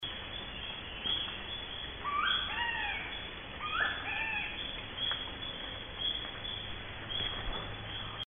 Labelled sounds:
Scaly-breasted Woodpecker (Celeus grammicus)
- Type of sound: call
- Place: Bosque de los Carpinteros - San Jorge/Morelia, Caquetá, Colombia
- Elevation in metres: 260
- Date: 2021-03-13 16:30